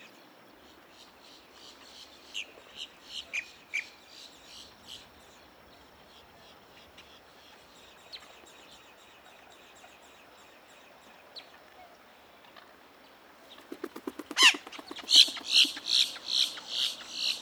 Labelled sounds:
Boat-tailed Grackle (Quiscalus major)